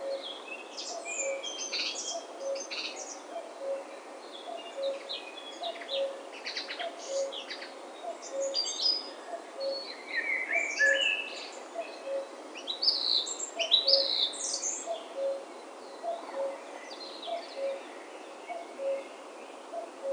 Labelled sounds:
Common Cuckoo (Cuculus canorus)
- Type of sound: song